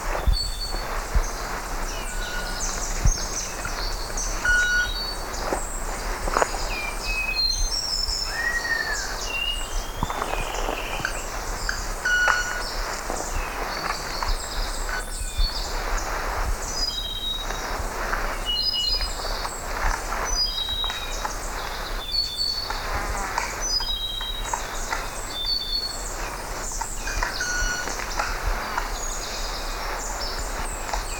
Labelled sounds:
Andean Solitaire (Myadestes ralloides)
- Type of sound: song
- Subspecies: plumbeiceps
- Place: Upper road, near Pinas, El Oro, Ecuador
- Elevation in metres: 1200
- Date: 1996-11-20